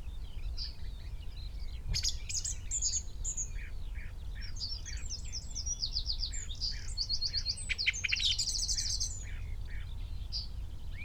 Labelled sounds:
Song Thrush (Turdus philomelos)
- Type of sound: song